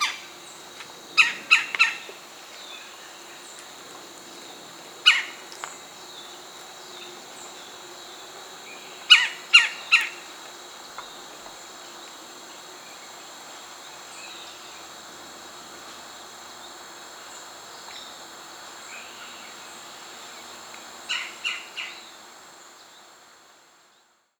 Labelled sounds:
Red-bellied Woodpecker (Melanerpes carolinus)
- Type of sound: call